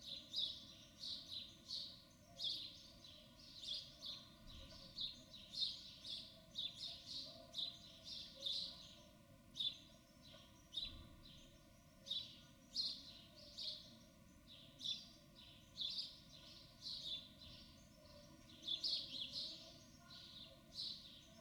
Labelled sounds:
House Sparrow (Passer domesticus)